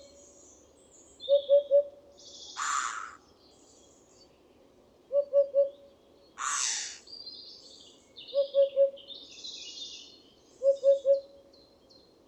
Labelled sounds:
Eurasian Hoopoe (Upupa epops)